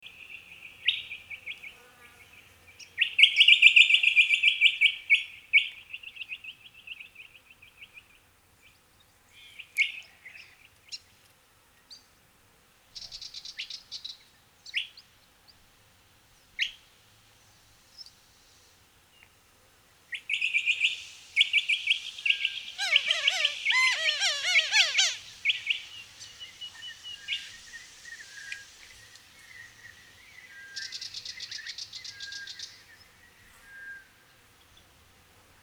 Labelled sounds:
Australian Ringneck (Barnardius zonarius)
- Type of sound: call
- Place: Binya State Forest--Wattle Dam, New South Wales, Australia
- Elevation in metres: 180
- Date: 2016-01-12 19:35